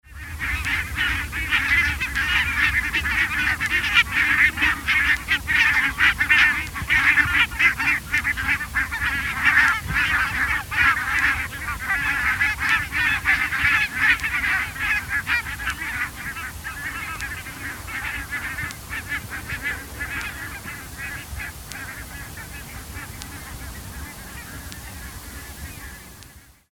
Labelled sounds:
Barnacle Goose (Branta leucopsis)
- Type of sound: call
- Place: SE corner of Tissøe, Denmark
- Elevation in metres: 2
- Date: 2018-02-13 16:30
- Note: 350 birds coming in to land after short flight